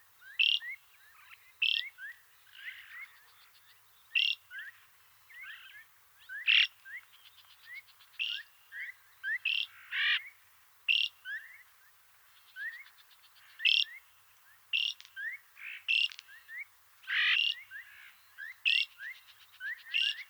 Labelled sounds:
Phainopepla (Phainopepla nitens)